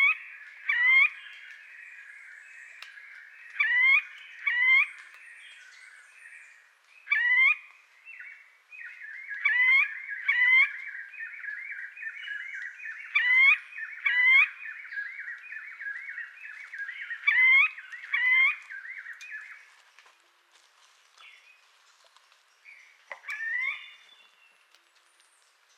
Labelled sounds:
Ruddy Foliage-gleaner (Clibanornis rubiginosus)
- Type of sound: call